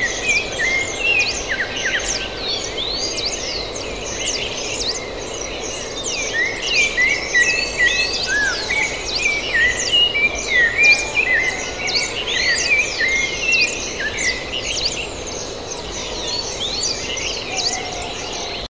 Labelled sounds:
Rufous-bellied Thrush (Turdus rufiventris)
- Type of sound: song